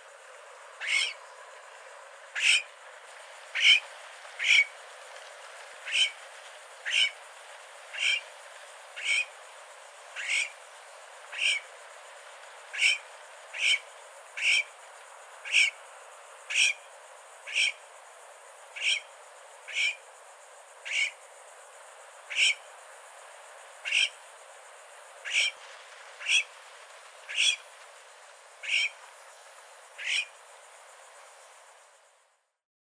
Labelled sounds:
Florida Scrub Jay (Aphelocoma coerulescens)
- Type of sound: call